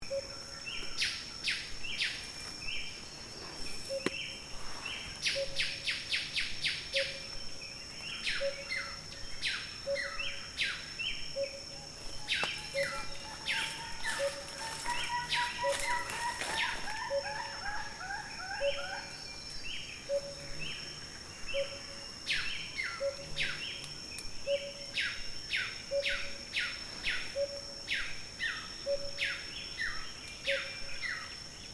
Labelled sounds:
Yellow-lored Bristlebill (Bleda notatus)
- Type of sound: call
- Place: Mbam et Djerem National Park, WCS research station for Chimpanzee studies, main camp, Cameroon
- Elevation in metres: 750
- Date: 2019-03-04 10:00
- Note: Male heard on forest interior form understory. Recording distance was 10 meters for me